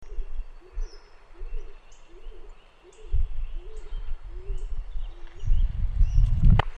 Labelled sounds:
Stock Dove (Columba oenas)
- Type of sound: call
- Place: Rhein-Neckar-Kreis (near Heidelberg), Karlsruhe, Baden-Württemberg, Germany
- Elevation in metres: 440
- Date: 2016-03-22 10:10